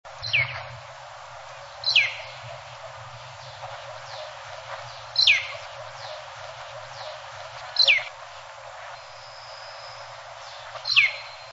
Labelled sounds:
Tawny Antpitta (Grallaria quitensis)
- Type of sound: call
- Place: Pichincha Mountain, Pichincha, Ecuador
- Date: 1996-07-07